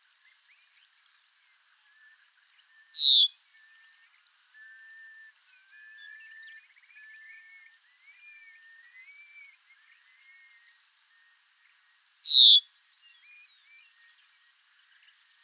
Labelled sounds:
Red-winged Blackbird (Agelaius phoeniceus)